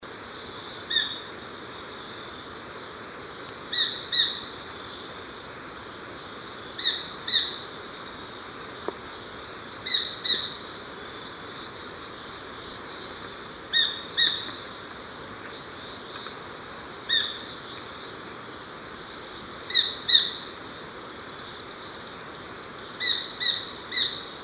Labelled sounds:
Black-billed Treehunter (Thripadectes melanorhynchus)
- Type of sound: call
- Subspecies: melanorhynchus
- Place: Napo: km 11.6 Narupa-Loreto road, Ecuador
- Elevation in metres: 1350
- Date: 1994-01-08 06:05